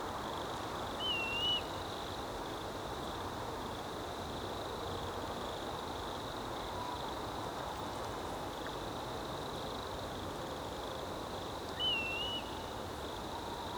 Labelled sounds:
Grey Plover (Pluvialis squatarola)
- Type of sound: nocturnal flight call
- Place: Forêt de Sénart (near Draveil), Essonne, Île-de-France, France
- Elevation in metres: 90
- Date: 2021-08-10 22:56